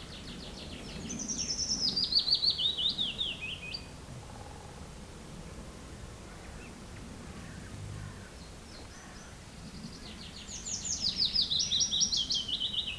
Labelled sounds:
Willow Warbler (Phylloscopus trochilus)
- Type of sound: song